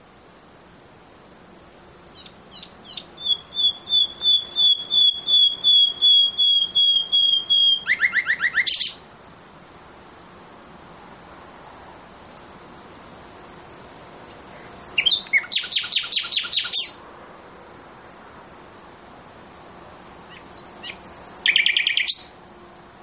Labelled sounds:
Common Nightingale (Luscinia megarhynchos)
- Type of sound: song